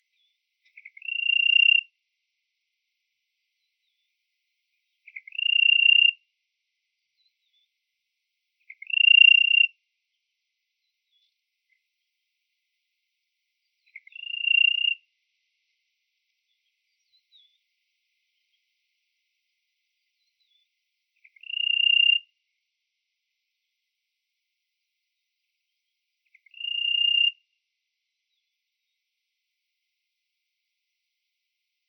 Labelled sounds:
Brubru (Nilaus afer)
- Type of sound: call
- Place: Faan Meintjes Nature Reserve (near Klerksdorp), Southern DC, North West, South Africa
- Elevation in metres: 1400
- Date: 2018-11-03 11:00